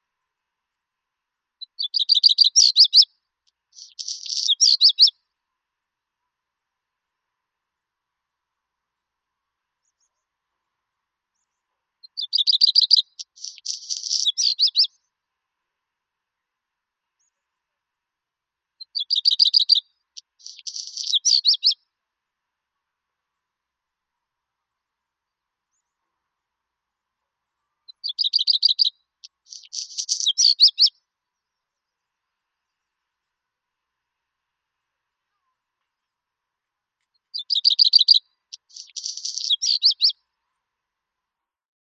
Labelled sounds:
Black Redstart (Phoenicurus ochruros)
- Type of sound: song